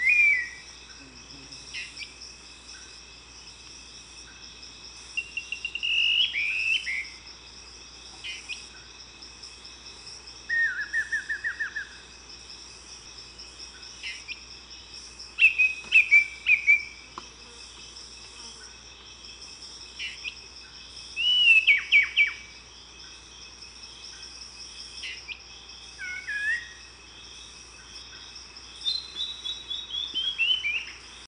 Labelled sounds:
Lawrence's Thrush (Turdus lawrencii)
- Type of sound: song